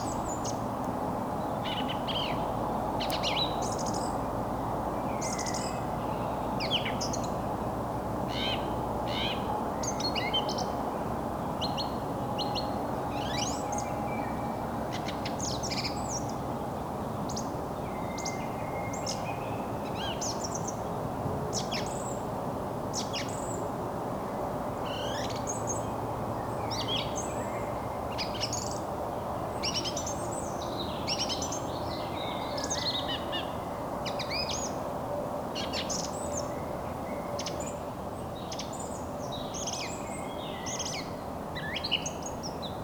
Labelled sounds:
Song Thrush (Turdus philomelos)
- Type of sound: song